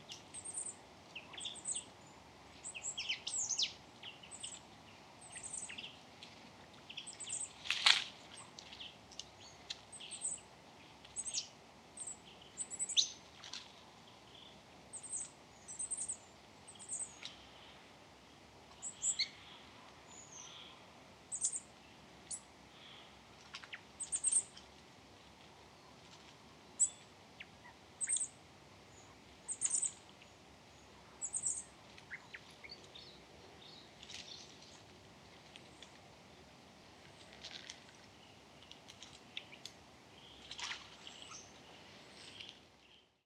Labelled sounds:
Hazel Grouse (Tetrastes bonasia)
- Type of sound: call
- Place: Bådahällan, Umeå Municipality, Västerbotten County, Sweden
- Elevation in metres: 0
- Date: 2023-04-09 08:00
- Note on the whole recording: SNR 49dB (ISO/ITU). Male and female feeding on alder and birch buds